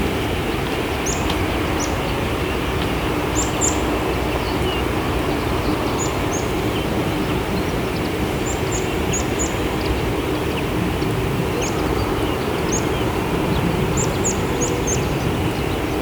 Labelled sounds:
Meadow Pipit (Anthus pratensis)
- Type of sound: call, flight call
- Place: Arrondissement d'Apt (near Oppède), Vaucluse, Provence-Alpes-Côte d'Azur, France
- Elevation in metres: 130
- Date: 2022-12-23 16:29
- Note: SNR(ISO/ITU) of -15.83dB, computed with Ulf Elman's Macro for Audacity Normalized at -3dB